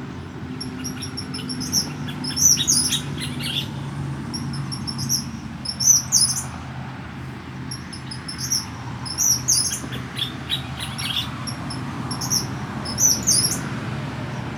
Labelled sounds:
Eastern Kingbird (Tyrannus tyrannus)